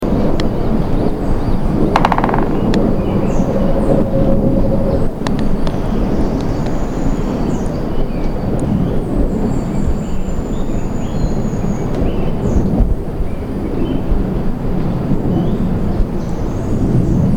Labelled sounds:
Guayaquil Woodpecker (Campephilus gayaquilensis)
- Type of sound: drumming
- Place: Mindo, Pichincha, Ecuador
- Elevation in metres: 1300
- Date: 2003-03-10 7:00